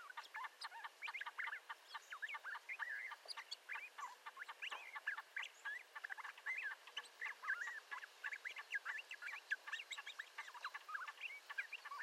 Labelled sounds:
Curve-billed Thrasher (Toxostoma curvirostre)
- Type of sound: whisper song